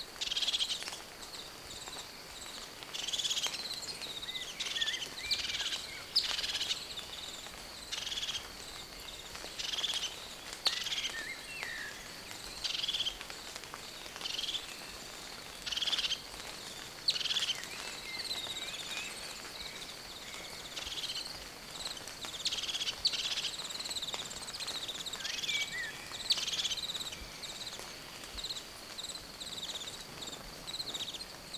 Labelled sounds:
European Crested Tit (Lophophanes cristatus)